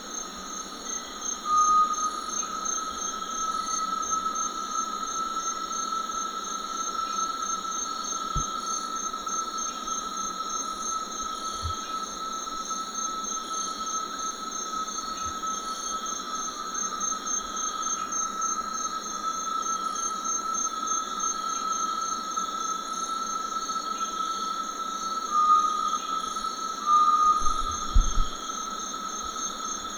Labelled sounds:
Solitary Tinamou (Tinamus solitarius)
- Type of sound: song